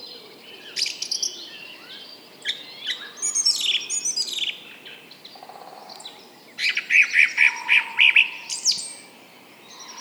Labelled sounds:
Song Thrush (Turdus philomelos)
- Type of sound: song